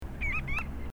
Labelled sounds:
Red Knot (Calidris canutus)
- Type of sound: flight call
- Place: Road End (near Virkie), Shetland Islands, Scotland, United Kingdom
- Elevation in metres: 0
- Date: 2020-09-13 17:30